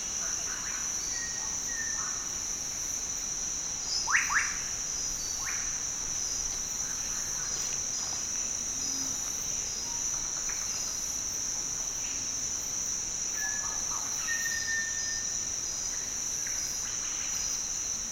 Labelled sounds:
Tagula Shrikethrush (Colluricincla discolor)
- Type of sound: song